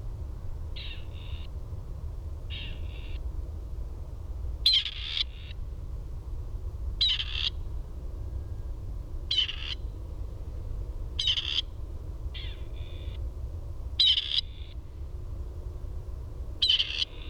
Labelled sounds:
Grey Partridge (Perdix perdix)
- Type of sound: call